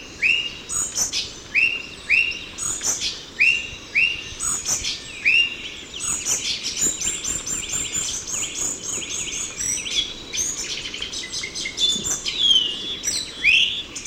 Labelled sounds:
Ochre-breasted Tanager (Chlorothraupis stolzmanni)
- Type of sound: dawn song